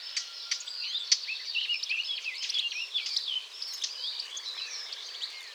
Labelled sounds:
European Goldfinch (Carduelis carduelis)
- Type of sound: flight call
- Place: Davron, Yvelines, Île-de-France, France
- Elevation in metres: 110
- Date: 2020-05-02 07:00